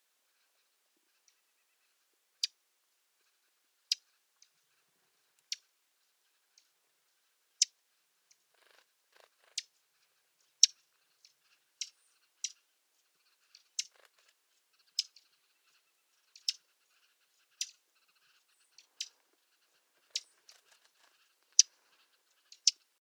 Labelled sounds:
Lincoln's Sparrow (Melospiza lincolnii)
- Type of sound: call